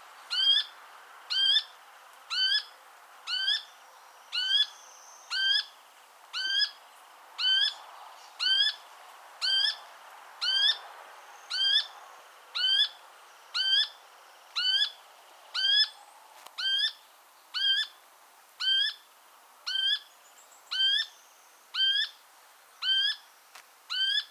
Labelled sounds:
Rufous Spinetail (Synallaxis unirufa)
- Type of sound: song